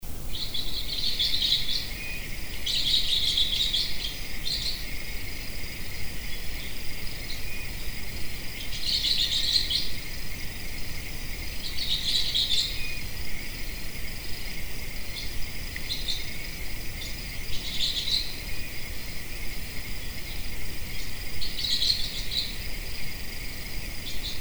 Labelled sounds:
Spectacled Parrotlet (Forpus conspicillatus)
- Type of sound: call
- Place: Estacion La Pradera (parte alta), Municipio Don Matias, Antioquia, Colombia
- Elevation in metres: 1550
- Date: 2000-06-19 10:00